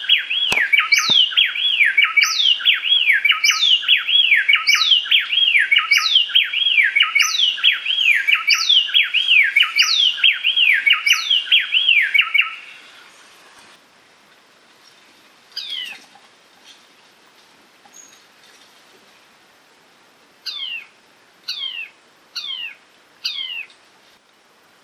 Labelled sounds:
Moustached Wren (Pheugopedius genibarbis)
- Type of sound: song
- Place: Porto Franco, Maranhão Ecopousada Brasil, Brazil
- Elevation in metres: 280
- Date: 2019-07-13 10:42